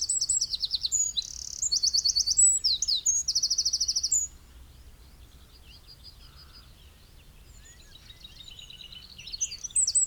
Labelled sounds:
Eurasian Wren (Troglodytes troglodytes)
- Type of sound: song